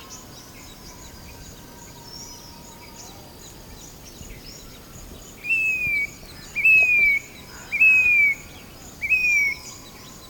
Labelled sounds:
Grey-bellied Cuckoo (Cacomantis passerinus)